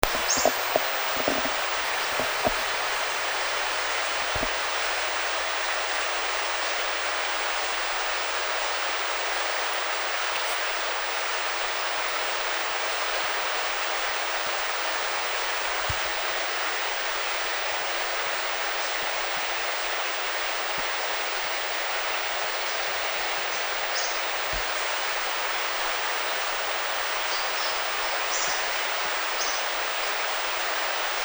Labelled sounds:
Sao Paulo Tyrannulet (Phylloscartes paulista)
- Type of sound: call
- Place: Reserva Natural Salto Morato, Guaraqueçaba, Paraná, Brazil
- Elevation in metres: 30
- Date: 2013-08-01 09:43